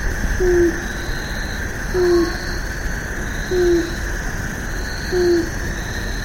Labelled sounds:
Malayan Night Heron (Gorsachius melanolophus)
- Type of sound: song
- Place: Hong Kong, China
- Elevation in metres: 200
- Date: 2021-04-29 22:00